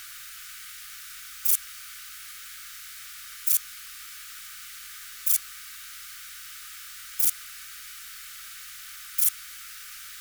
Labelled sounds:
Maquis Bush-cricket (Rhacocleis silvestrii)
- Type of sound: calling song